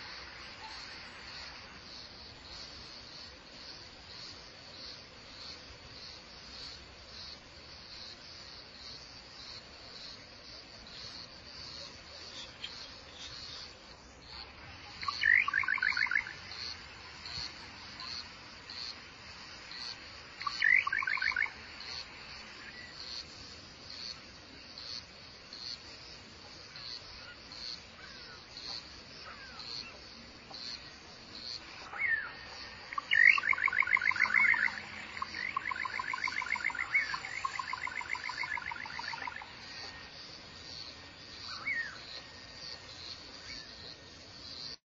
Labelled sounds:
Little Nightjar (Setopagis parvula)
- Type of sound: song